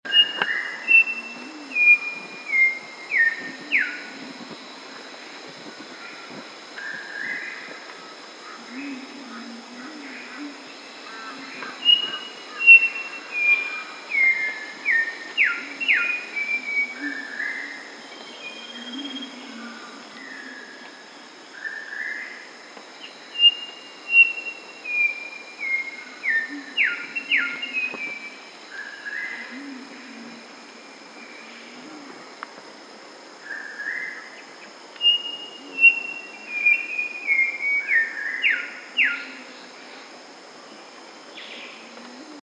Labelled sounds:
Grey Whistler (Pachycephala simplex)
- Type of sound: song
- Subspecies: griseiceps
- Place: North Salawati, Raja Ampat, West Papua, Indonesia
- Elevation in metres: 60
- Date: 2013-08-01 08:17